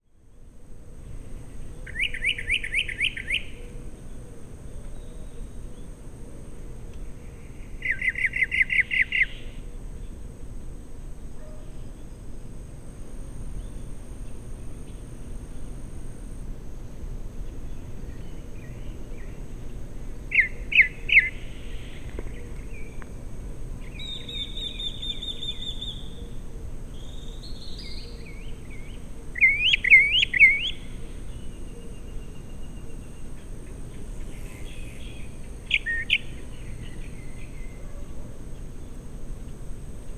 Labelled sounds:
Tropical Mockingbird (Mimus gilvus)
- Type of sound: song
- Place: Sisal, Hunucmá, Yucatán, Mexico
- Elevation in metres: 0
- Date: 2017-09-08 07:30
- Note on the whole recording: Microphone Parabolic Ornitronik Stereo and Zoom F4 recorder